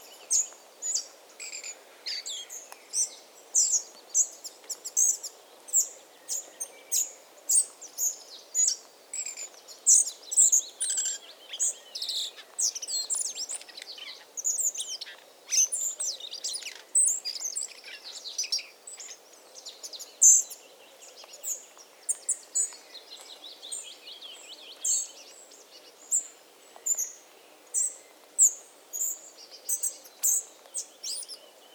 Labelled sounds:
Spotted Flycatcher (Muscicapa striata)
- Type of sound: song